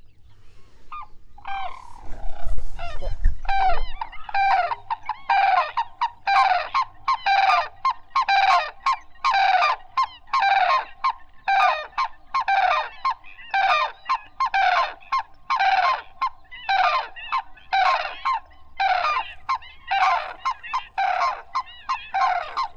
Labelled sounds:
White-naped Crane (Antigone vipio)
- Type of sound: duet, song
- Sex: female, male
- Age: adult
- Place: Bayandelger, Töv, Mongolia
- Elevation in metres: 1300
- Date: 2023-05-23 05:16